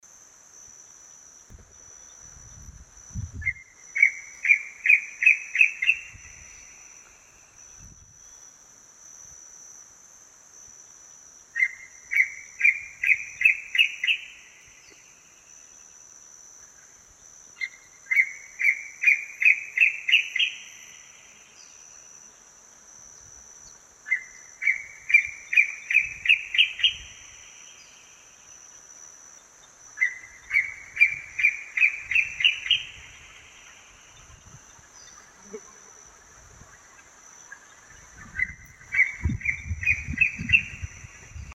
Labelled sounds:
Black Antbird (Cercomacroides serva)
- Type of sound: song
- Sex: male
- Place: Rio Bigal Reserve, Orellana, Ecuador
- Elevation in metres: 950
- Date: 0201-02-20 17:00